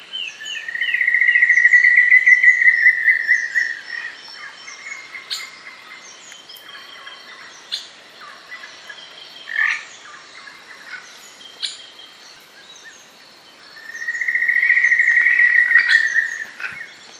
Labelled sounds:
Buff-throated Woodcreeper (Xiphorhynchus guttatus)
- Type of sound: song
- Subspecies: guttatus
- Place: Reserva Natural da Vale - Linhares, Espirito Santo, Brazil
- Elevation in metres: 70
- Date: 2019-10-19 5:28